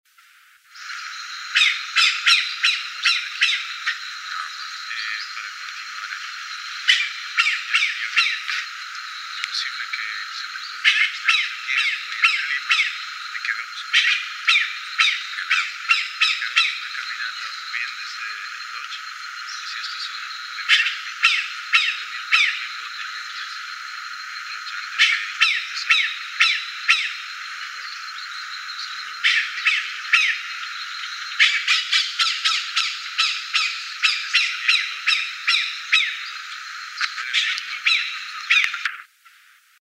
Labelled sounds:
Yellow-rumped Cacique (Cacicus cela)
- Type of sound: call
- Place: ACTS Field Station, río Napo, Loreto, Peru
- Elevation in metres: 110
- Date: 2014-09-23